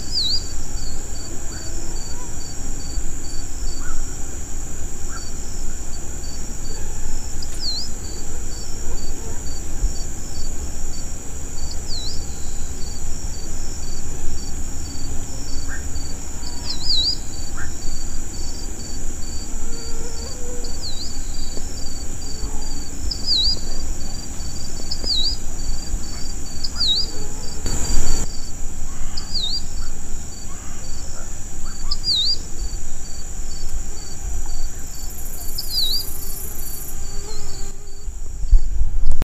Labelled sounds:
Spot-tailed Nightjar (Hydropsalis maculicaudus)
- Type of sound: song